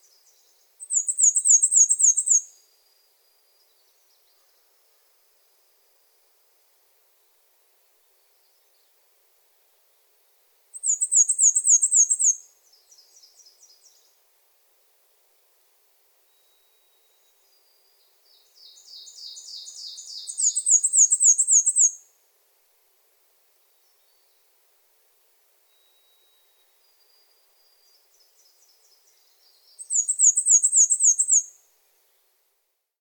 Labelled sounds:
Black-and-white Warbler (Mniotilta varia)
- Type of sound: song